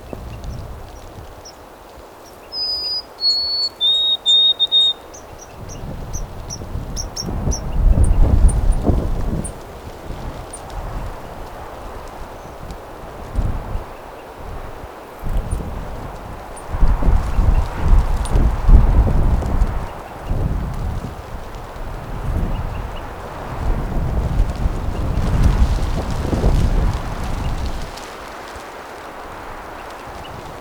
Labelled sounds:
White-throated Sparrow (Zonotrichia albicollis)
- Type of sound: song